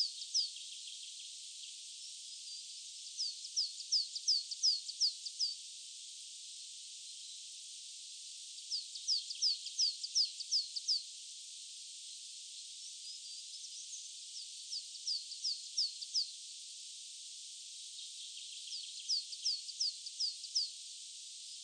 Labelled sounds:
Coal Tit (Periparus ater)
- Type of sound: song